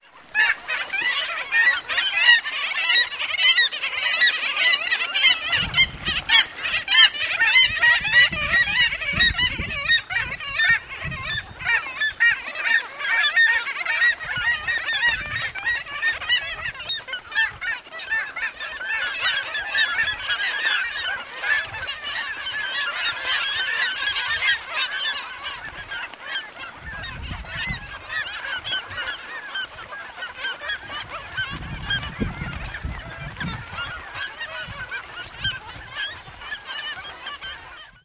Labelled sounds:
Black-legged Kittiwake (Rissa tridactyla)
- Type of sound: Flock calls
- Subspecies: pollicaris
- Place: St. Paul Island, Alaska, United States
- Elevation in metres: 30
- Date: 2012-06-12 13:58